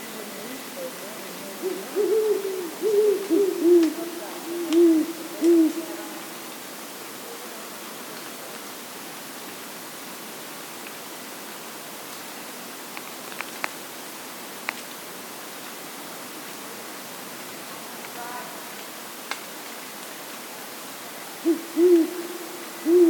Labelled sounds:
Great Horned Owl (Bubo virginianus)
- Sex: female, male
- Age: adult
- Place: Chantry Flat, San Gabriel Mountains, Los Angeles County, California, United States
- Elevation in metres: 650
- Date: 2019-11-27 18:50